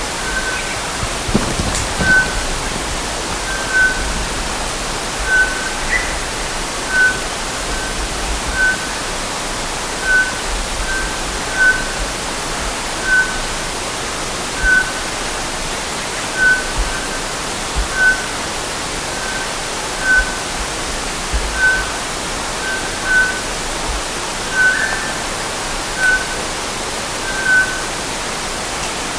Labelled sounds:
Dark Batis (Batis crypta)
- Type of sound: call
- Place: Oriole finch (fly camp) Chita Forest, southern Udzungwa Scarp, Tanzania
- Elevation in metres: 1573
- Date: 2019-07-16 17:03